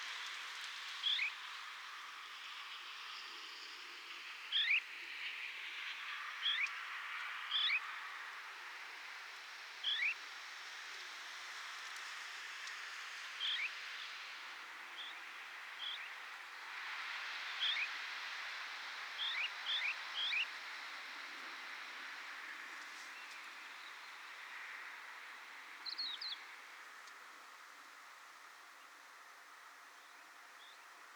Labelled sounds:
Crested Lark (Galerida cristata)
- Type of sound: flight call
- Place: Corbreuse, Essonne, Île-de-France, France
- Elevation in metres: 150
- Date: 2020-01-18 09:00